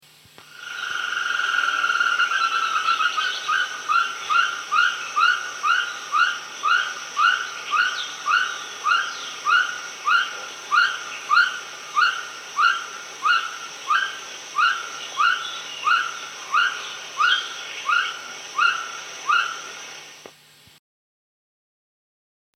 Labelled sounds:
Yellow-fronted Barbet (Psilopogon flavifrons)
- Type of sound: song
- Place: Sri Lanka